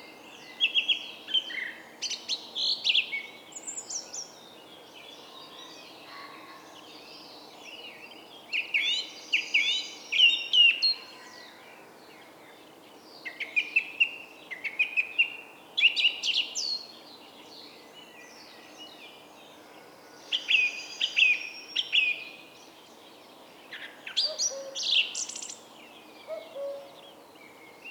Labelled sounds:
Song Thrush (Turdus philomelos)
- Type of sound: song